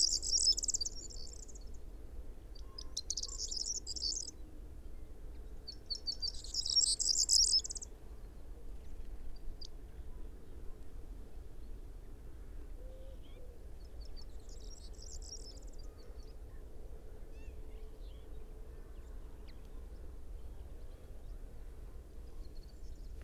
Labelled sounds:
Corn Bunting (Emberiza calandra)
- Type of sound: song
- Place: Ryedale District (near West Heslerton), North Yorkshire, England, United Kingdom
- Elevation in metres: 160
- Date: 2017-04-05 07:22